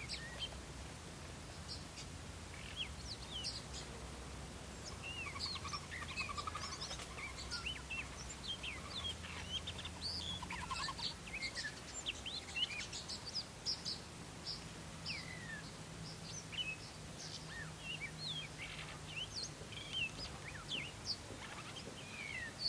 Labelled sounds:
Cape Rock Thrush (Monticola rupestris)
- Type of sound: song